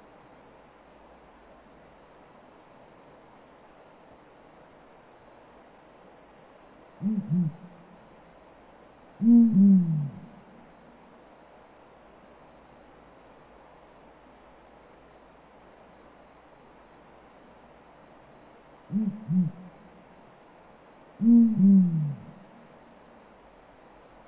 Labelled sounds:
Blakiston's Fish Owl (Bubo blakistoni)
- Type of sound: duet